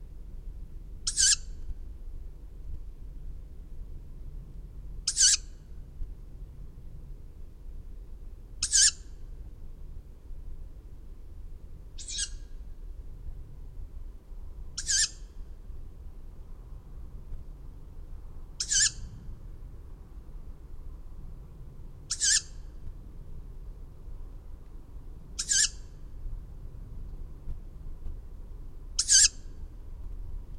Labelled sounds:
Tawny Owl (Strix aluco)
- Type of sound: call of young